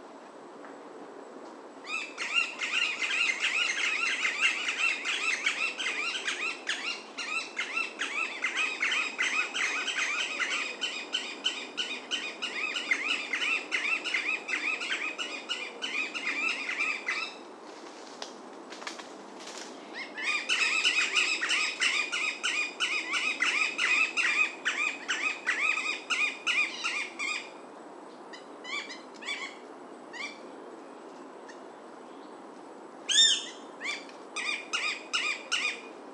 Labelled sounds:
Banded Woodpecker (Chrysophlegma miniaceum)
- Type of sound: call